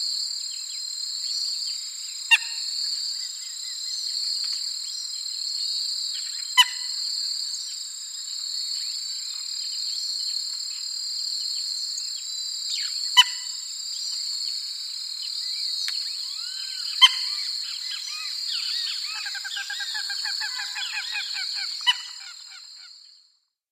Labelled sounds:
Common Gallinule (Gallinula galeata)
- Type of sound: call
- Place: Reserva Ecológica de Guapi Açu (REGUA), RJ, Brazil
- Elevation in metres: 30
- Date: 2015-09-15 06:30